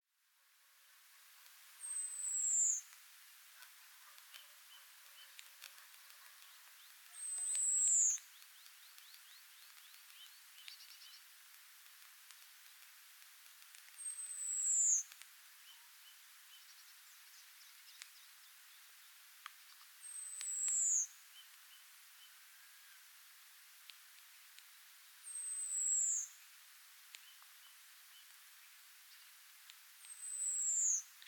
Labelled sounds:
Hume's Leaf Warbler (Phylloscopus humei)
- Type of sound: song
- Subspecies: humei
- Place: Tian Shan Observatory, Karasay District, Almaty Province, Kazakhstan
- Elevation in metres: 2700
- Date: 2023-06-12 07:00